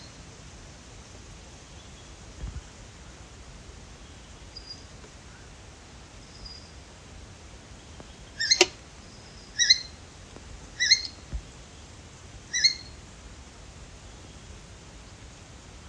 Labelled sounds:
Shikra (Accipiter badius)
- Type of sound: call